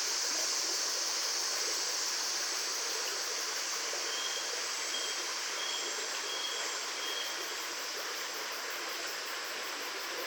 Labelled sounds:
Moluccan Goshawk (Accipiter henicogrammus)
- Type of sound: call